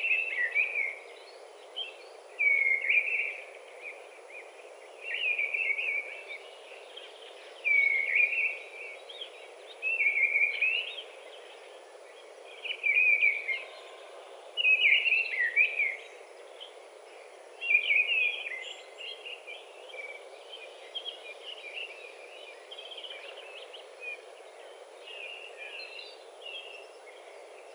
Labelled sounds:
Mistle Thrush (Turdus viscivorus)
- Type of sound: song